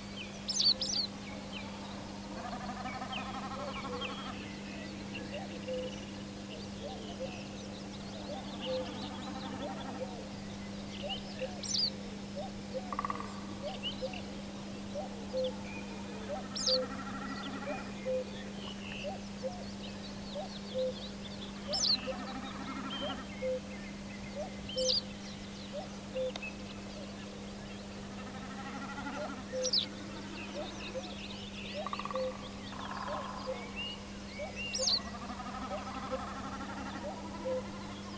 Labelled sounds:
White Wagtail (Motacilla alba)